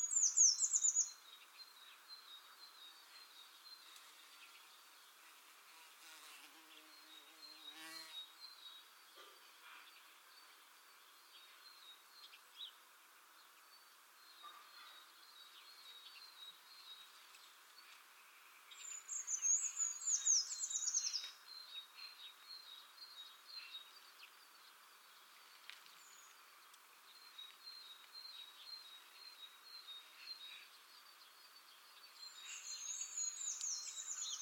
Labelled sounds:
Eurasian Treecreeper (Certhia familiaris)